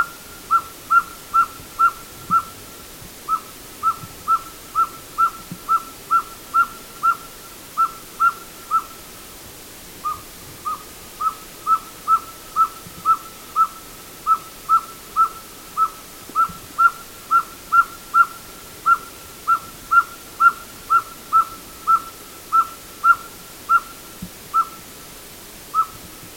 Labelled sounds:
Northern Saw-whet Owl (Aegolius acadicus)
- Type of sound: call